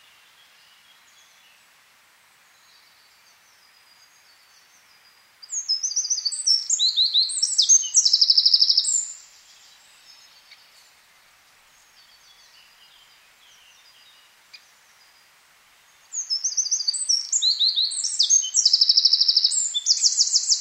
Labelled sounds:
Eurasian Wren (Troglodytes troglodytes)
- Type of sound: song